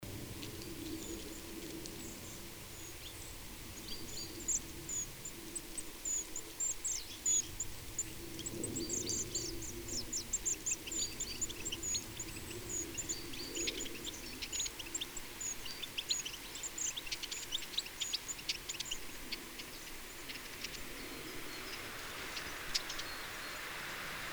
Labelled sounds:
Eurasian Treecreeper (Certhia familiaris)
- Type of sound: alarm call, call
- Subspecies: familiaris
- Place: Kruklanki (near Gmina Kruklanki), Giżycko County, Warminsko-Mazurskie, Poland
- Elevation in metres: 170
- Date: 2013-03-01 16:30
- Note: Conflict call among two birds, still in winter flock